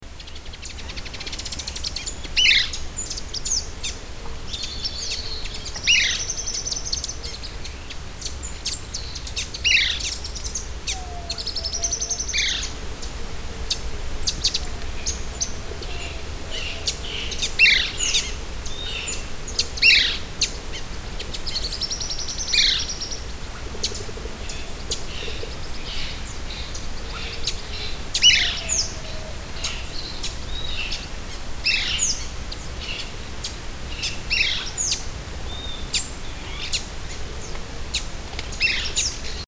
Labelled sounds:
Scaled Woodcreeper (Lepidocolaptes squamatus)
- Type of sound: call
- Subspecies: squamatus
- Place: Lencois, Remanso Road, Bahia, Brazil
- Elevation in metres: 480
- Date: 2020-08-30 06:30